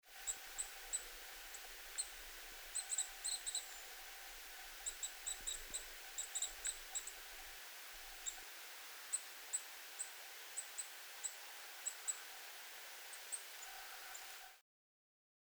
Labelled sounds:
Eurasian Treecreeper (Certhia familiaris)
- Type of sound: call, quiet call
- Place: Gmina Iłowo-Osada (near Iłowo-Osada), Działdowo County, Warmian-Masurian Voivodeship, Poland
- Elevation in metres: 160
- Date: 2016-12-21 09:00